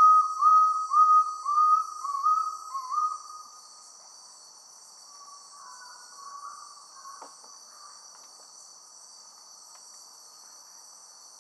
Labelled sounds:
Oriental Bay Owl (Phodilus badius)
- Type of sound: song